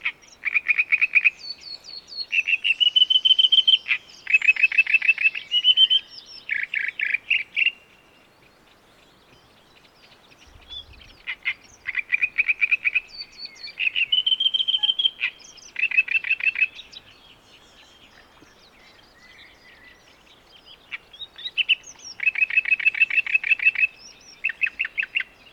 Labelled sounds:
Great Reed Warbler (Acrocephalus arundinaceus)
- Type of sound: song